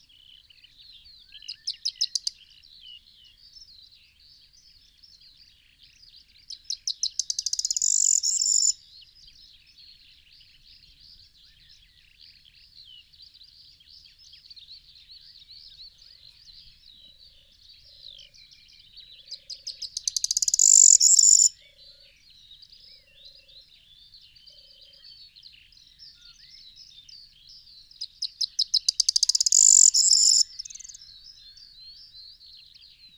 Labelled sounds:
Corn Bunting (Emberiza calandra)
- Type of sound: song